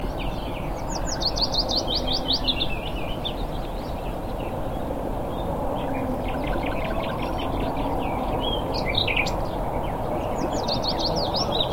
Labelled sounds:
Willow Warbler (Phylloscopus trochilus)
- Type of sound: song
- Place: Oostvoornse Meer, Oostvoorne, Zuid-Holland, Netherlands
- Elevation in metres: 0
- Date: 2011-05-01 9:15